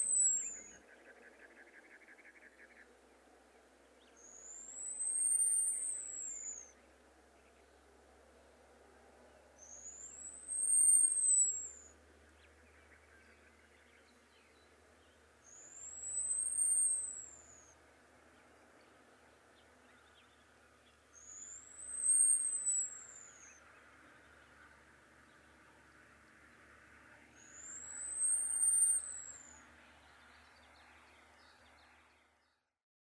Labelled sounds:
Costa's Hummingbird (Calypte costae)
- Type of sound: call